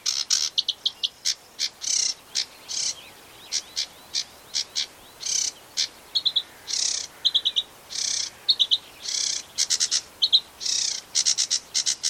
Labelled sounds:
Sedge Warbler (Acrocephalus schoenobaenus)
- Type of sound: song